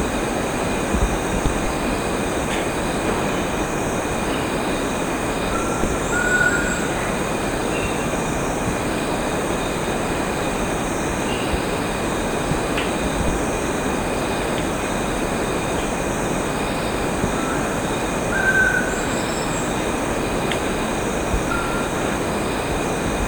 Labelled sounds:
Sulawesi Scops Owl (Otus manadensis)
- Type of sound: song